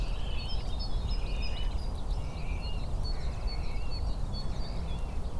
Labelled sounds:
Water Rail (Rallus aquaticus)
- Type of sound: call
- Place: Arrondissement de Reims (near Reims), Marne, Grand Est, France
- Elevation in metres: 90
- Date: 2022-03-05 09:30